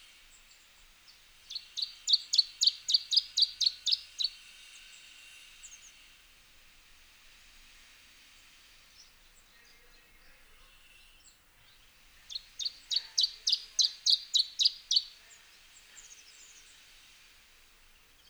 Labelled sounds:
Canary Islands Chiffchaff (Phylloscopus canariensis)
- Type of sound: song
- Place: Isla de la Gomera (near Vallehermoso), Santa Cruz de Tenerife, Canarias, Spain
- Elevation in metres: 1100
- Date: 2017-01-18 08:56